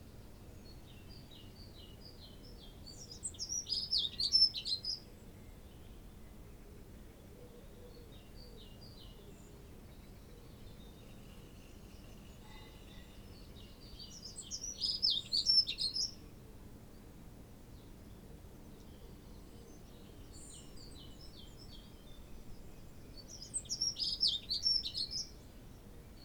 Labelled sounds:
Dunnock (Prunella modularis)
- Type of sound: song